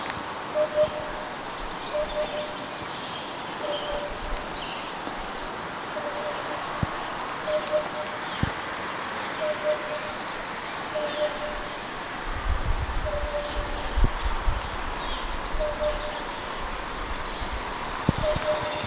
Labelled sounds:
Eurasian Hoopoe (Upupa epops)
- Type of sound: song
- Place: Karlsbyheden, Falun, Dalarna, Sweden
- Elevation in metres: 150
- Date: 2019-05-25 06:10
- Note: HP-filter 200 Hz 12 dB/oct. Cloudy morning, 12 degrees Celsius, gentle breeze. Habitations with lot of lawns. Spares with pine. Pastures nearby